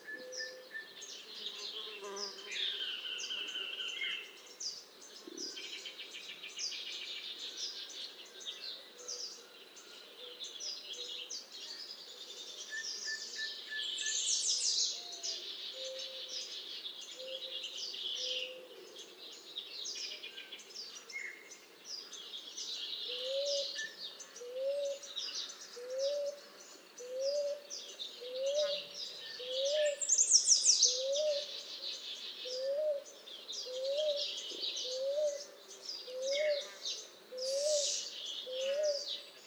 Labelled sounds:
Common Ground Dove (Columbina passerina)
- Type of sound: song